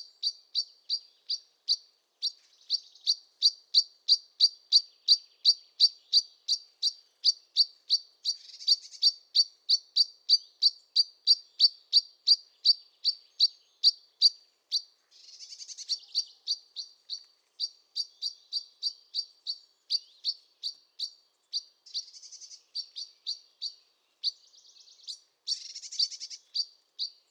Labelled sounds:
European Pied Flycatcher (Ficedula hypoleuca)